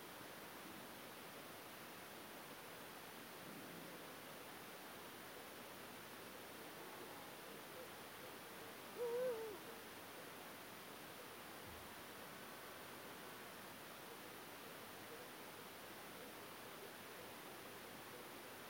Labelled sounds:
Eurasian Eagle-Owl (Bubo bubo)
- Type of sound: song